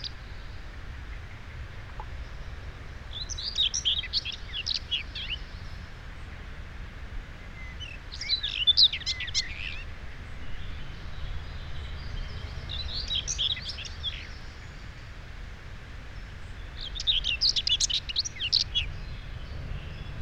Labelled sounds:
Common Whitethroat (Curruca communis)